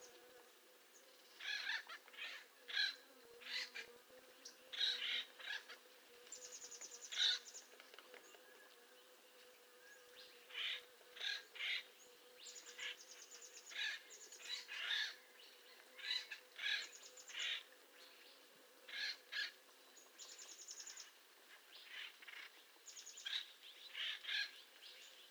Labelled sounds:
Acorn Woodpecker (Melanerpes formicivorus)
- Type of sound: call